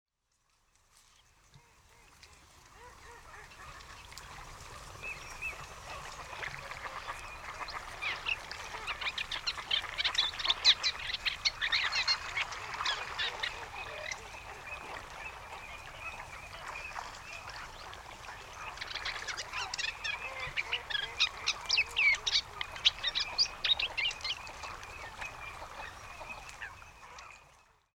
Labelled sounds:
Moustached Warbler (Acrocephalus melanopogon)
- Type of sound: song
- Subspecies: melanopogon
- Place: Montsià (near Riumar), Tarragona, Catalunya, Spain
- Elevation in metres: 0
- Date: 2022-01-22 15:00